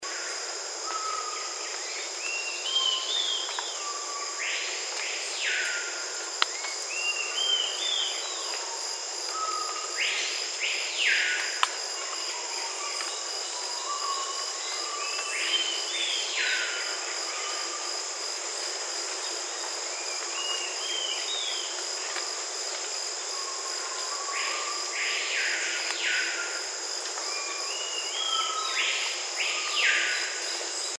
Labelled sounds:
Olivaceous Woodcreeper (Sittasomus griseicapillus)
- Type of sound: song
- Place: Tapauá, Amazonas, Brazil
- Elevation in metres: 70
- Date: 2012-08-09 09:00